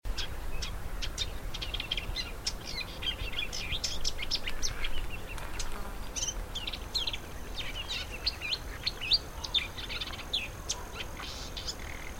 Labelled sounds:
Marsh Warbler (Acrocephalus palustris)
- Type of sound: song
- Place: Grahamstown, Western District, Eastern Cape, South Africa
- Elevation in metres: 600
- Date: 2016-02-26 07:30